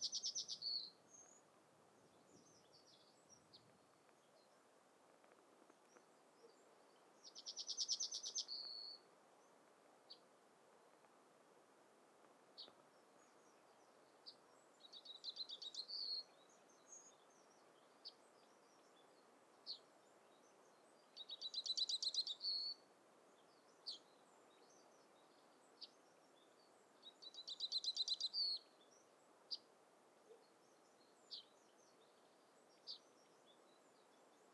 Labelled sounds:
Yellowhammer (Emberiza citrinella)
- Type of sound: song